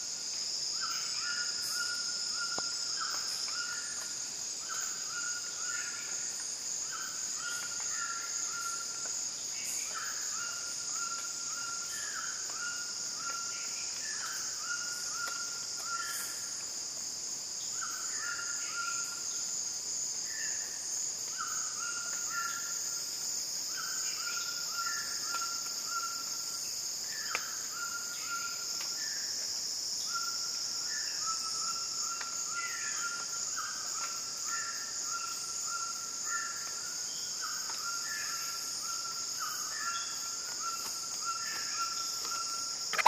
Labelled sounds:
Rusty-belted Tapaculo (Liosceles thoracicus)
- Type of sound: song